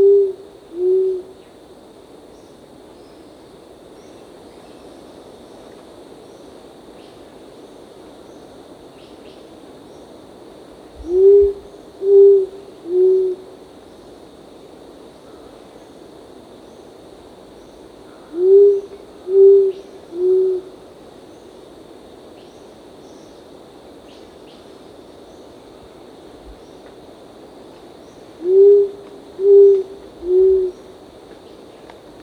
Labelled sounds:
Short-toed Coucal (Centropus rectunguis)
- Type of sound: song